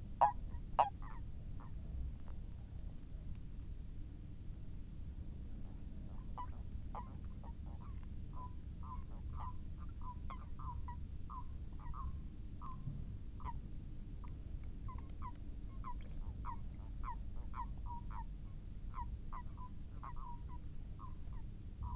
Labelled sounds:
Common Toad (Bufo bufo)
- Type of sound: advertisement call